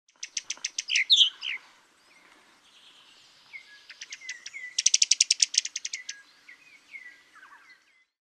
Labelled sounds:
Abyssinian Thrush (Turdus abyssinicus)